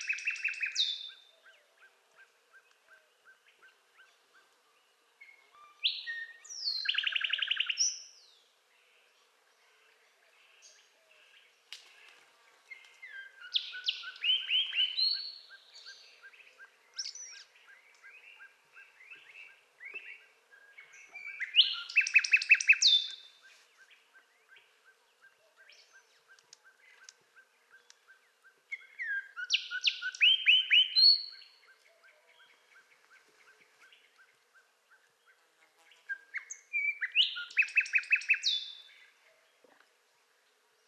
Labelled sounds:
Sinaloa Wren (Thryophilus sinaloa)
- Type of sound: song